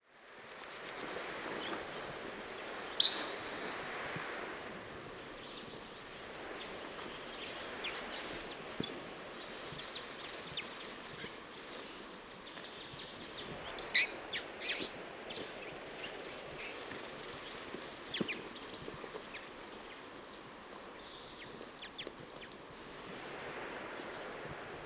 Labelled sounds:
Twite (Linaria flavirostris)
- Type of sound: flight call
- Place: Chandmani, Khovd, Mongolia
- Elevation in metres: 3400
- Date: 2022-10-02 07:30